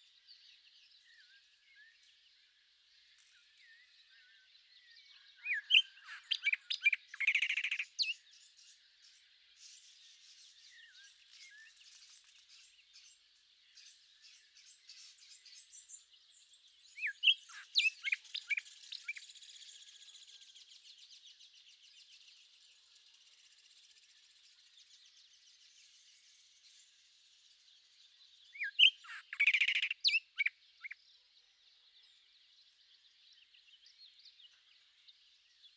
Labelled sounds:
Blue Mockingbird (Melanotis caerulescens)